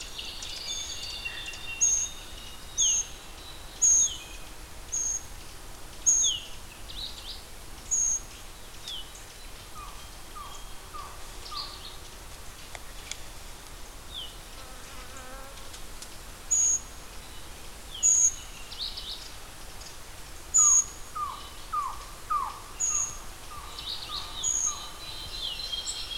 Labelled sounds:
Brown Creeper (Certhia americana)
- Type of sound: call
- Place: Floripondio road, Volcan de Nieve, Jalisco, Mexico
- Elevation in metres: 2400
- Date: 2002-03-25 09:30
- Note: ID certainty 100%. (Archiv. tape 141 side B track 5 seq. A)